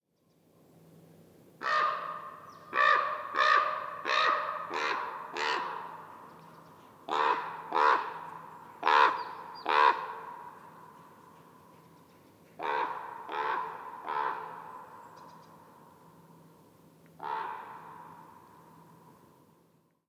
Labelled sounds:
Northern Raven (Corvus corax)
- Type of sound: call, flight call
- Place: Bäcksjön, Umeå, Västerbottens län, Sweden
- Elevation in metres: 70
- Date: 2018-04-07 06:00